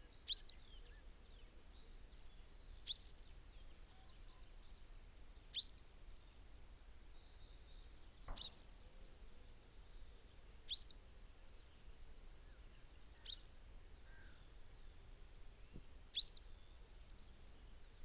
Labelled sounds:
Western Yellow Wagtail (Motacilla flava)